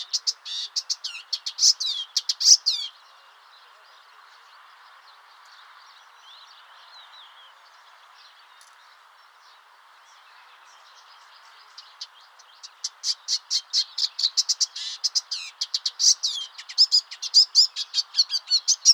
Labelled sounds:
Western Olivaceous Warbler (Iduna opaca)